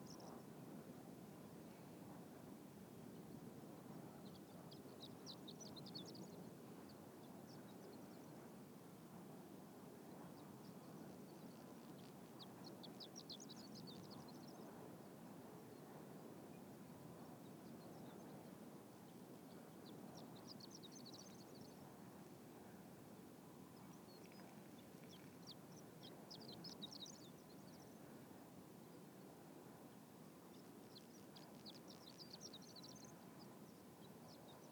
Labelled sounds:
Horned Lark (Eremophila alpestris)
- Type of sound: song